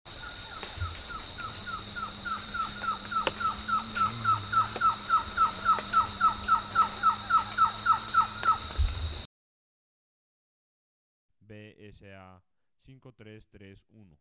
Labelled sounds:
Green-backed Trogon (Trogon viridis)
- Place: PNN Chiribiquete, cunaré- Amú, Colombia
- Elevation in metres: 350
- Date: 2001-01-02